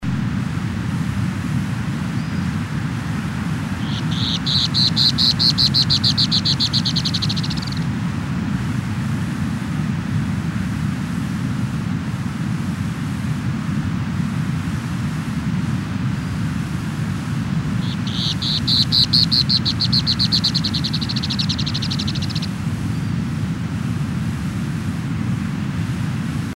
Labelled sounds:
Many-striped Canastero (Asthenes flammulata)
- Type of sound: song
- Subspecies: flammulata
- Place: Zamora-Chinchipe: páramo of Cordillera Las Lagunillas, Ecuador
- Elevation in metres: 3350
- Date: 2003-02-12 09:00